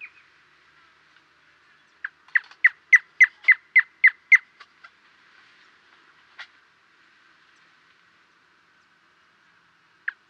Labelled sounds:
Sandy Gallito (Teledromas fuscus)
- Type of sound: song